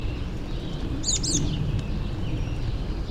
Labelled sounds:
American Robin (Turdus migratorius)
- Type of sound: flight call
- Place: Mx, Distrito Federal, Lomas de Bezares, Calle Colina, Mexico
- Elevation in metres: 2400
- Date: 2016-03-02 06:30